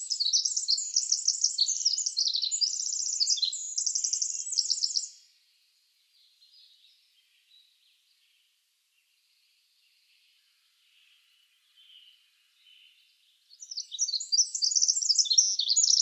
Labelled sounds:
Pacific Wren (Troglodytes pacificus)
- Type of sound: song